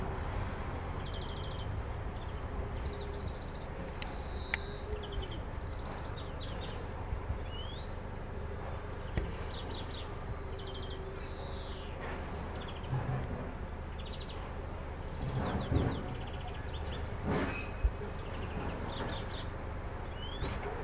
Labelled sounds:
European Greenfinch (Chloris chloris)
- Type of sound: song
- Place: Tarragonès (near Cambrils), Tarragona, Catalunya, Spain
- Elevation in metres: 30
- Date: 2020-07-14 17:00